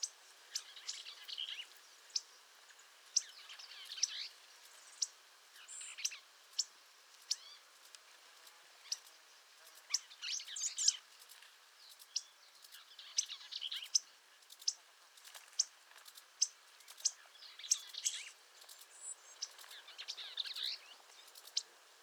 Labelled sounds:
Green-tailed Towhee (Pipilo chlorurus)